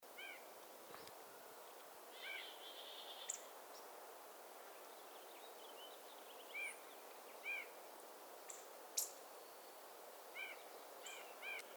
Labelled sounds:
White-breasted Nuthatch (Sitta carolinensis)
- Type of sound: call
- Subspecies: alexandrae
- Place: Mexico Observatorio area, Sierra San Pedro Martir, Baja California, Mexico
- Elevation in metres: 2600
- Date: 2006-05-09